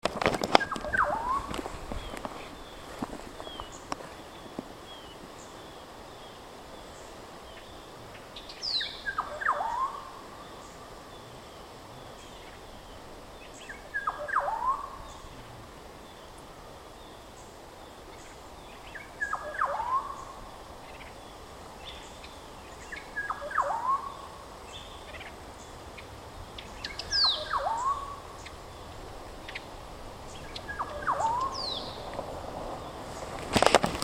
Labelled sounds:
Brown Oriole (Oriolus szalayi)
- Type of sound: call
- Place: Varirata National Park, National Capital District, Papua New Guinea
- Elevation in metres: 850
- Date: 2013-07-31 12:00